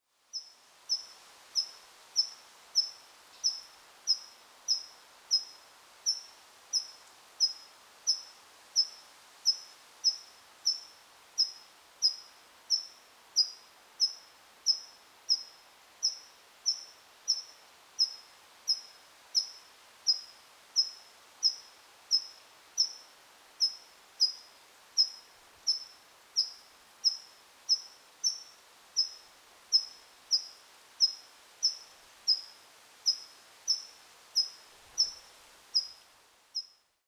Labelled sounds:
Tree Pipit (Anthus trivialis)
- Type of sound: alarm call
- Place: Katowice Voivodeship (near Katowice), Katowice, śląskie, Poland
- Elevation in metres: 260
- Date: 2019-07-06 15:15
- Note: Mixed forest, high pass filter 4000 Hz 6dB, ZOOM H1n